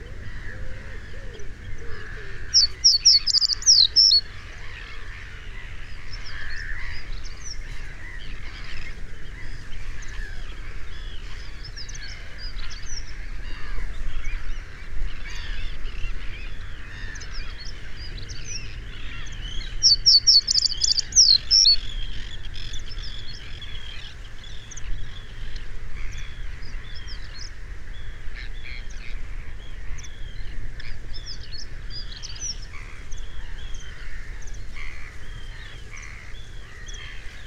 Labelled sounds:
Common Reed Bunting (Emberiza schoeniclus)
- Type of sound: song
- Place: Ireland (near Tacumshane), Wexford, County Wexford, Ireland
- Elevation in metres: 0
- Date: 2021-05-25 13:00